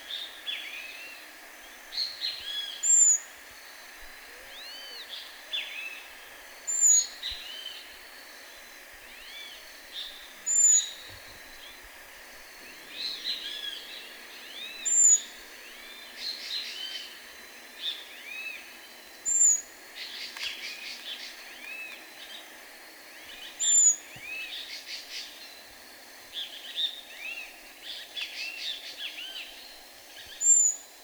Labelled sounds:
Chestnut-backed Tanager (Stilpnia preciosa)
- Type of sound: call